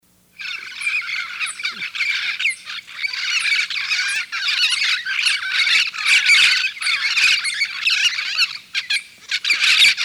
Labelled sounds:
Scaly-naped Amazon (Amazona mercenarius)
- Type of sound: flight call
- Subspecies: canipalliata
- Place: Pichincha: Tandayapa ridge 3 km SSW Tandayapa, Ecuador
- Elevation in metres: 2300
- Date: 1993-09-22 7:00